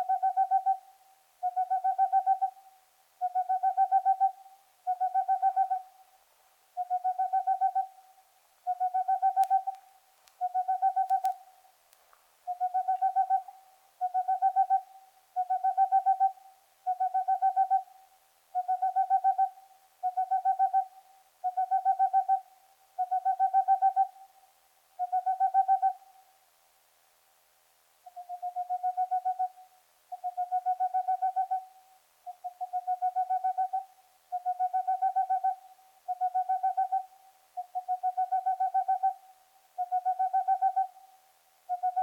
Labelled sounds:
Boreal Owl (Aegolius funereus)
- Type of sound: song